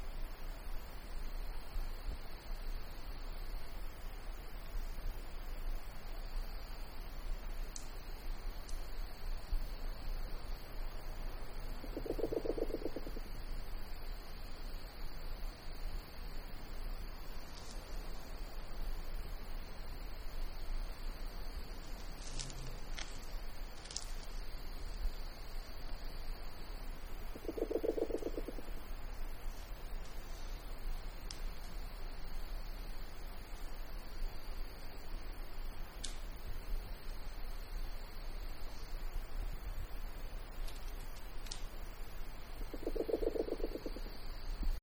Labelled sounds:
Tawny-browed Owl (Pulsatrix koeniswaldiana)
- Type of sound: call